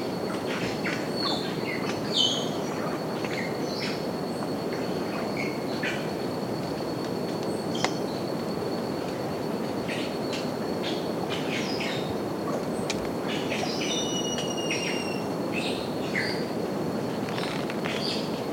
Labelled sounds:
Red-bellied Grackle (Hypopyrrhus pyrohypogaster)